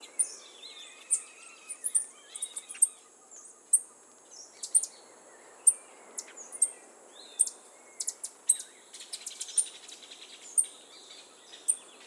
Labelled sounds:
Golden-hooded Tanager (Stilpnia larvata)
- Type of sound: call
- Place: Bahía Drake, Provincia de Puntarenas, Costa Rica
- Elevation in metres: 10
- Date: 2018-03-08 08:00